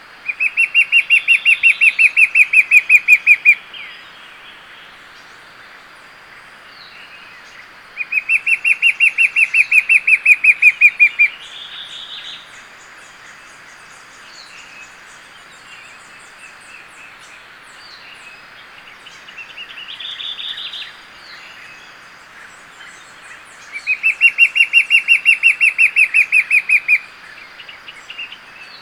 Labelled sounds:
Western Fire-eye (Pyriglena maura)
- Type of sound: song